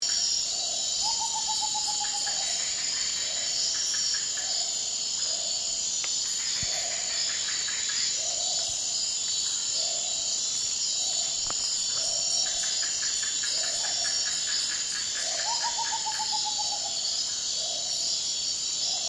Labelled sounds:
Rufous Potoo (Nyctibius bracteatus)
- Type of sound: song
- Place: Shiripuno Amazon Lodge, Huaorani reserve, border of Orellana and Pastaza, Ecuador
- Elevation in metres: 210
- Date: 0000-01-09
- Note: First recording from the area